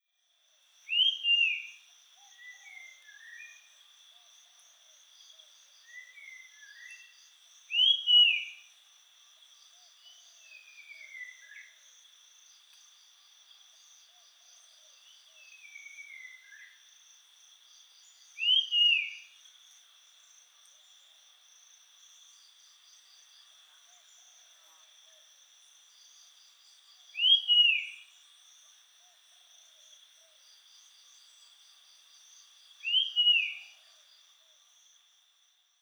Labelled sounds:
Puff-throated Babbler (Pellorneum ruficeps)
- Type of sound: song
- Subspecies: ubonense
- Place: Phou Asa, Xe Pian, Champasak, Laos
- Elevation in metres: 220
- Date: 2020-10-09 06:30
- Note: Same as XC595425